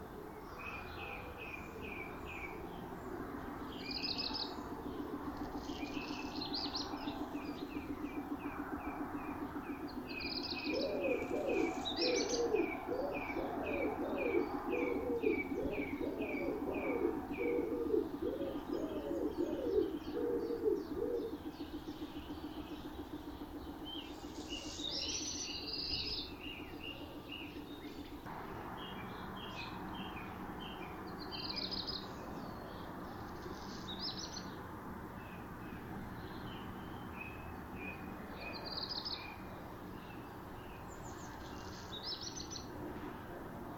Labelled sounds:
Black Redstart (Phoenicurus ochruros)
- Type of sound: song
- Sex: male
- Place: Region Hannover (near Uetze), Niedersachsen, Germany
- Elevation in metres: 60
- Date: 2021-03-31 07:30